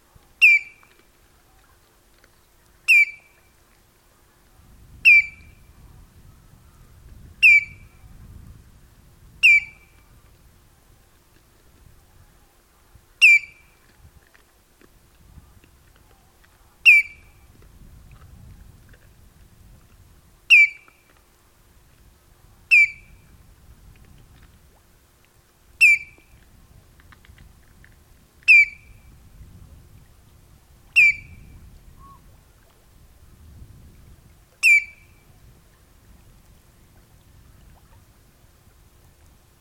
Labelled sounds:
Common Greenshank (Tringa nebularia)
- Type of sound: call